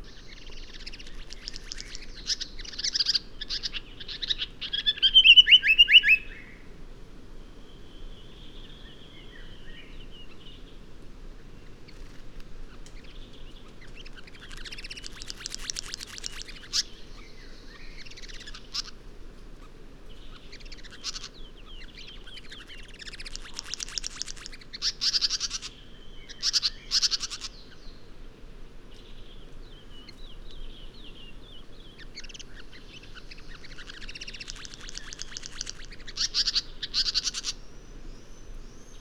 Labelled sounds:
Malagasy Paradise Flycatcher (Terpsiphone mutata)
- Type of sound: song